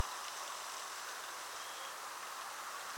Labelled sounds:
Dunlin (Calidris alpina)
- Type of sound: flight call
- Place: Maarn, Utrechtse Heuvelrug, Utrecht, Netherlands
- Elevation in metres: 10
- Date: 2018-07-12 03:00